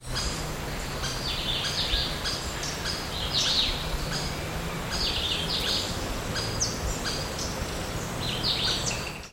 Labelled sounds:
Paradise Jacamar (Galbula dea)
- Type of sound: song
- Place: Rio Grande forest reserve, Bolívar, Venezuela
- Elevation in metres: 160
- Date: 2015-02-05 15:30